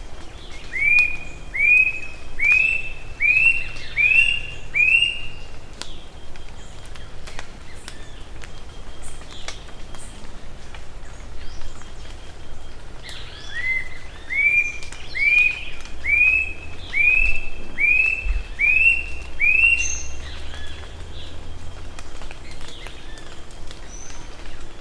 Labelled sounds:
Grey-hooded Attila (Attila rufus)
- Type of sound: song